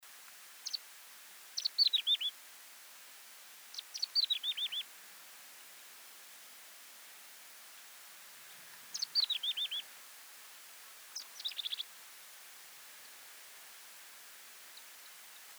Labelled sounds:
Streaked Scrub Warbler (Scotocerca inquieta)
- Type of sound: song
- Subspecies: buryi
- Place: Al Habala, Ahad Rafidah, Aseer Province, Saudi Arabia
- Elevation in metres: 2400
- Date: 2021-12-04 10:02
- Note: Moving around in small scattered low scrub in a relatively barren rock-strewn area